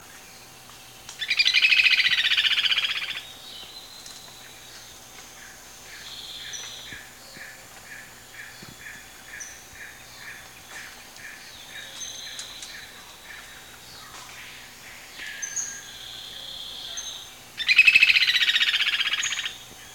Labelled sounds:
Dusky Antbird (Cercomacroides tyrannina)
- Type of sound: song
- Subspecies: tyrannina
- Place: Lower Rio Caura area, Bolivar, Venezuela
- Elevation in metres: 50
- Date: 1990-12-28
- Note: ID certainty 90%. (Archiv. tape 1 side B track 3 seq. A)